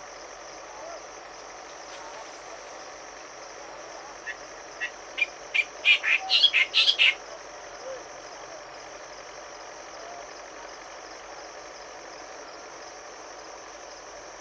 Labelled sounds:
Clamorous Reed Warbler (Acrocephalus stentoreus)
- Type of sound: song